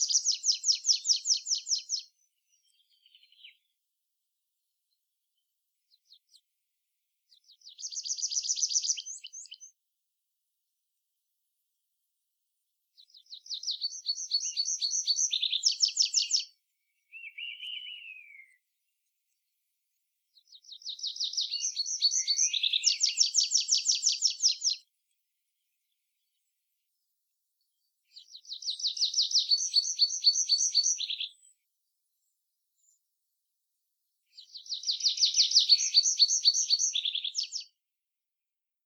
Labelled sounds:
Tree Pipit (Anthus trivialis)
- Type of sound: song